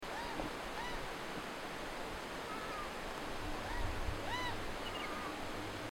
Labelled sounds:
Yellow-throated Miner (Manorina flavigula)
- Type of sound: call
- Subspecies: flavigula
- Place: Ouyen, Mildura Rural City, Victoria, Australia
- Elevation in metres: 60
- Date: 2016-08-13 17:30
- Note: Several birds calling while roosting in a tree. I saw Yellow-throated Miner nearby and think this recording could be one of them